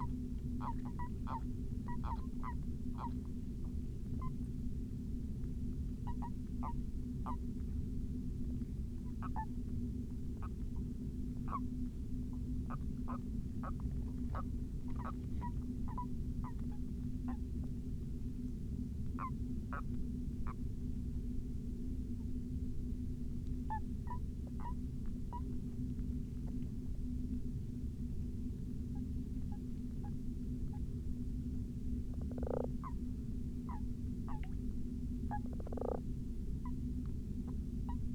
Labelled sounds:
Common Toad (Bufo bufo)
- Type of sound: advertisement call